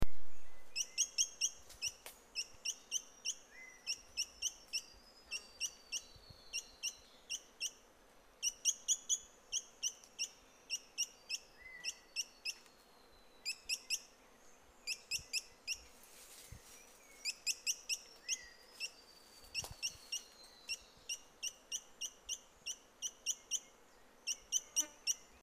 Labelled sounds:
Drab-breasted Bamboo Tyrant (Hemitriccus diops)
- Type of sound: alarm call
- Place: Argentina Urugua-i NP, Argentina
- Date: 2009-10-11 12:30